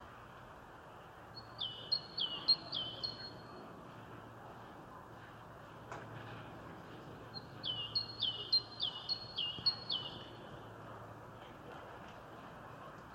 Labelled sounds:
Great Tit (Parus major)
- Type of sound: song
- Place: Stockholm, Stockholm Municipality, Stockholms län, Sweden
- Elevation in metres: 30
- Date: 2023-03-10 09:00